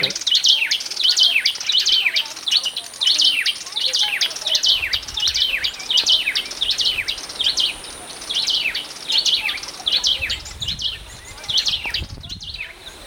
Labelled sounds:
Chubb's Cisticola (Cisticola chubbi)
- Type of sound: song
- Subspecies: chubbi
- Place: Kapkai Western Kenya, Kenya
- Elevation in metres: 1900
- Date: 2023-04-10 16:00